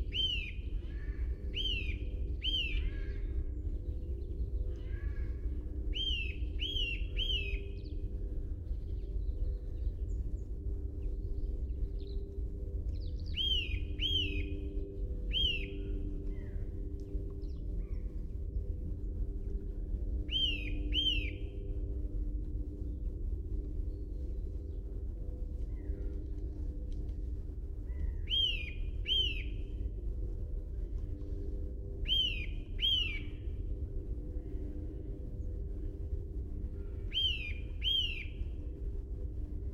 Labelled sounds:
Eurasian Nuthatch (Sitta europaea)
- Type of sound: call